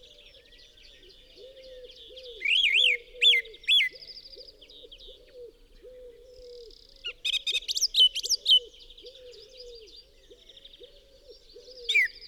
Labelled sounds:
Song Thrush (Turdus philomelos)
- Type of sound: song